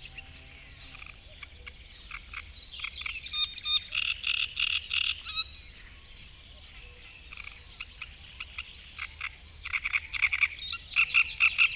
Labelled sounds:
Marsh Frog (Pelophylax ridibundus)
- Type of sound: advertisement call